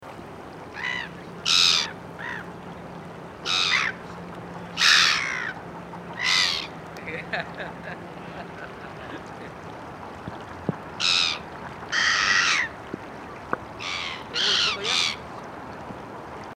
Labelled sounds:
Brown-hooded Gull (Chroicocephalus maculipennis)
- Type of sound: call
- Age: juvenile
- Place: Puerto Natales, XII Region, Chile
- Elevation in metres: 0
- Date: 2020-01-10 07:00